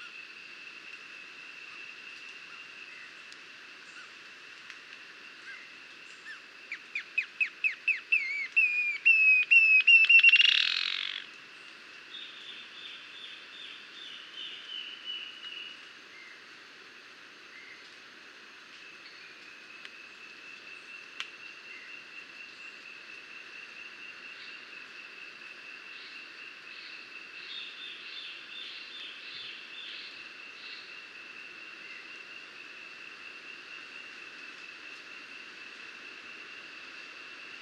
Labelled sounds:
Yellow-billed Jacamar (Galbula albirostris)